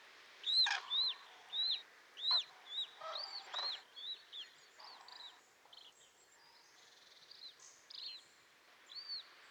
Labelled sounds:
Common Crane (Grus grus)
- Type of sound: flight call
- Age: juvenile
- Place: Arrondissement de Bar-sur-Aube (near Radonvilliers), Aube, Grand Est, France
- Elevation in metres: 140
- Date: 2022-01-01 08:00